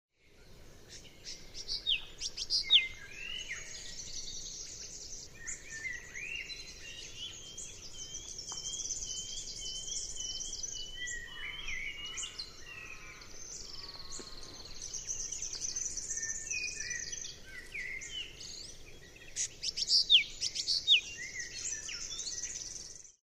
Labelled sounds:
Brown Thornbill (Acanthiza pusilla)
- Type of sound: song
- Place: Cloudy Bay road, Bruny, Tasmania, Australia
- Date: 2023-11-01 07:00